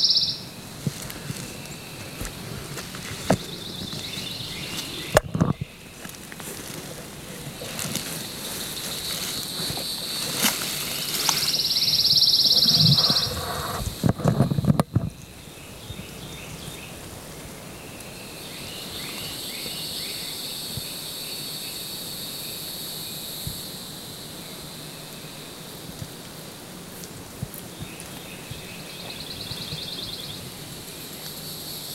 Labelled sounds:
Pine Warbler (Setophaga pinus)
- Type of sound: song